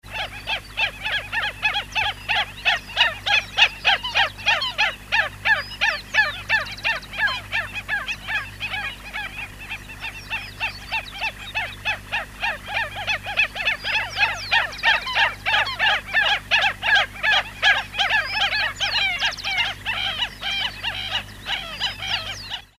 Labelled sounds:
White-backed Stilt (Himantopus melanurus)
- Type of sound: song
- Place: Saladillo, Buenos Aires, Argentina